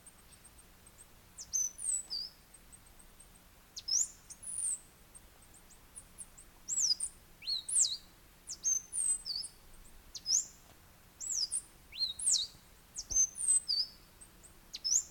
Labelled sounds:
Grey-browed Brushfinch (Arremon assimilis)